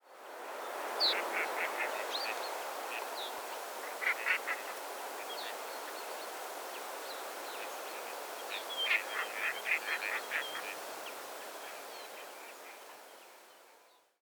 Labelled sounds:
Gadwall (Mareca strepera)
- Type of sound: flight call
- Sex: female, male
- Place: Kallvik, Helsinki, Uusimaa, Finland
- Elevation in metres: 0
- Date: 2021-09-21 08:10
- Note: A small flock in flight